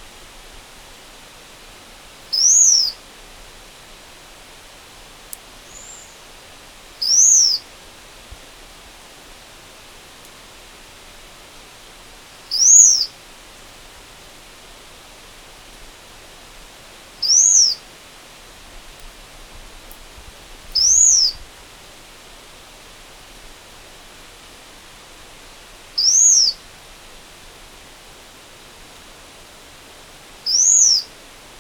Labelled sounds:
Slaty-backed Chat-Tyrant (Ochthoeca cinnamomeiventris)
- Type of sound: song